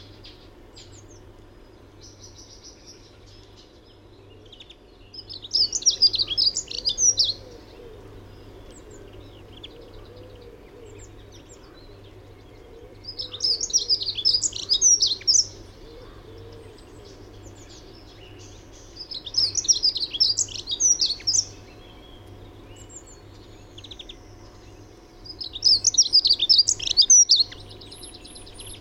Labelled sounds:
Dunnock (Prunella modularis)
- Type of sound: song